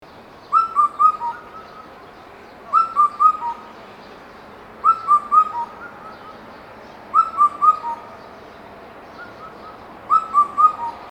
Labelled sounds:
Indian Cuckoo (Cuculus micropterus)
- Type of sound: song
- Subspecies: micropterus
- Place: Wyun River, Beijing, China
- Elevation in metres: 30
- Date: 2014-05-31 05:30